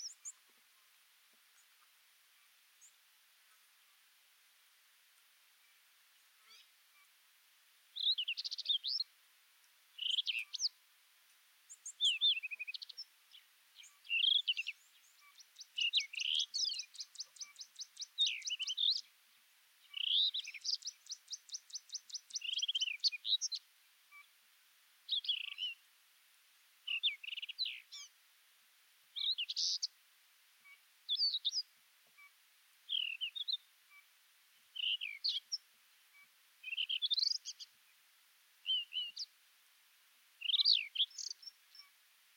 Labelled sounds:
Rufous-tailed Scrub Robin (Cercotrichas galactotes)
- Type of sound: song